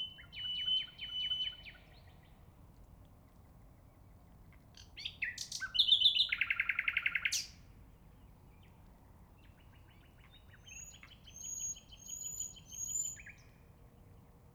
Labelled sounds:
Common Nightingale (Luscinia megarhynchos)